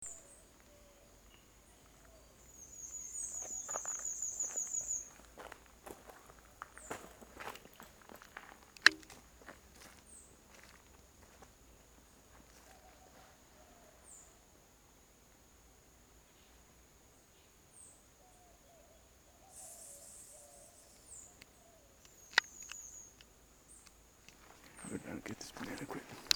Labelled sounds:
Bananaquit (Coereba flaveola)
- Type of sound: song
- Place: Green Castle Estate House, Robins Bay, Saint Mary Parish, Jamaica
- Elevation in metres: 120
- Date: 2015-01-17 07:00